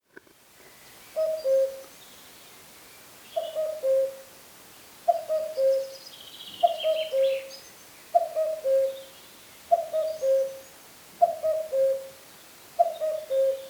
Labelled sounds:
Common Cuckoo (Cuculus canorus)
- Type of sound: song
- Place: Valle de Escuain, Huesca, Aragón, Spain
- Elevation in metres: 1400
- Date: 2021-06-06 20:00